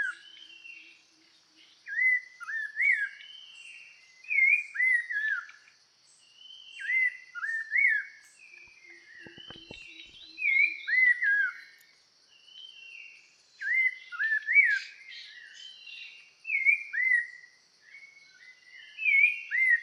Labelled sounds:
Abbott's Babbler (Malacocincla abbotti)
- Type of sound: song